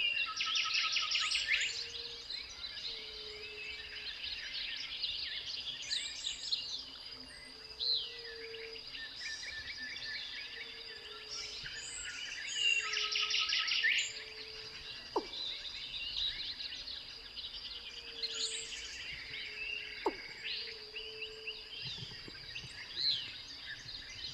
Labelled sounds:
Lesser Roadrunner (Geococcyx velox)
- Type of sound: call